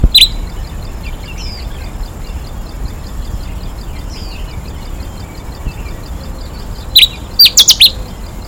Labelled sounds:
Pale-footed Bush Warbler (Urosphena pallidipes)
- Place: Hong Kong, China
- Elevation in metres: 200
- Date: 2022-02-12 09:00